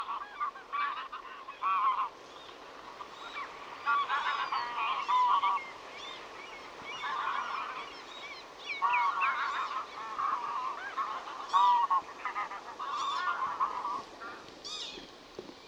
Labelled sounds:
Greylag Goose (Anser anser)
- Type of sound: flight call
- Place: Matsalu National Park, Ridala Parish, Läänemaa, Estonia
- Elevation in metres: 0
- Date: 2020-07-07 21:30